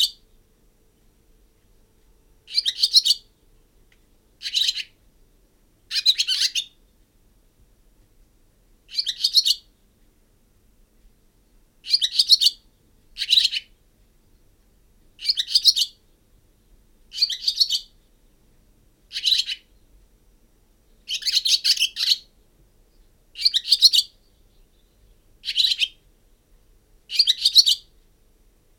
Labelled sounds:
Barn Swallow (Hirundo rustica)
- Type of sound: call